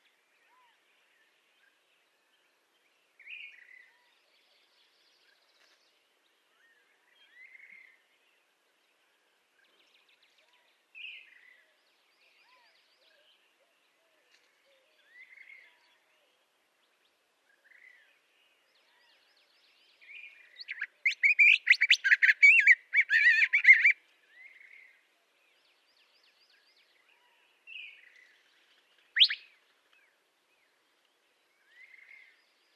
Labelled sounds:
Curve-billed Thrasher (Toxostoma curvirostre)
- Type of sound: song